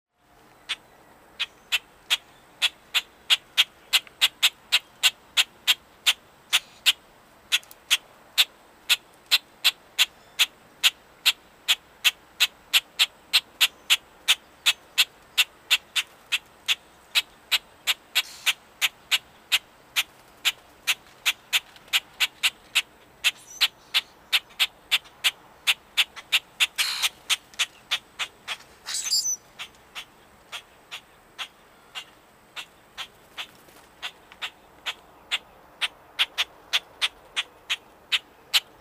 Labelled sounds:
Common Grackle (Quiscalus quiscula)
- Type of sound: call
- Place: Jimmy Moore Park, Melbourne, Brevard County, Florida, United States
- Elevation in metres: 10
- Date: 2018-04-01 08:33
- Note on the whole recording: ten together in tree